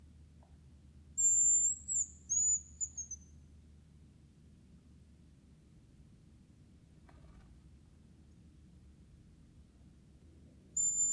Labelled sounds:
Hazel Grouse (Tetrastes bonasia)
- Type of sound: song
- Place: Vindeln, Vindeln Municipality, Västerbottens län, Sweden
- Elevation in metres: 170
- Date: 2019-03-01 02:00